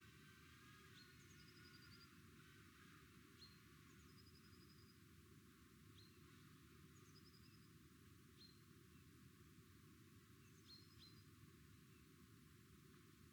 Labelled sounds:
Common Chaffinch (Fringilla coelebs)
- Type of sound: call, flight call, song
- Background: Song Thrush (Turdus philomelos)
- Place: diedorf, kursana..domizil..'haus vinzenz'/schwaben, bayern, Germany
- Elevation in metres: 500
- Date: 2023-03-14